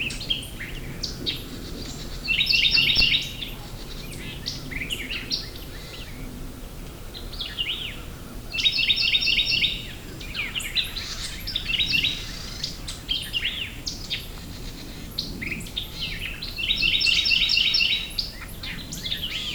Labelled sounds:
White-eyed Vireo (Vireo griseus)
- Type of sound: call